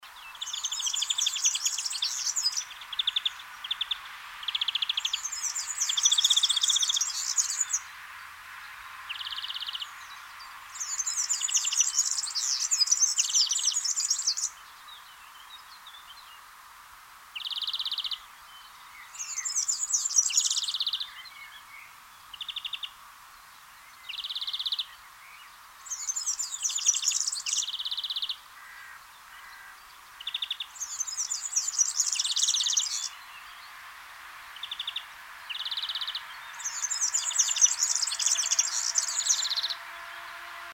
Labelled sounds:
European Serin (Serinus serinus)
- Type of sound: song
- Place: Mammendorf, Oberbayern, Bayern, Germany
- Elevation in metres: 550
- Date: 2017-06-09 09:00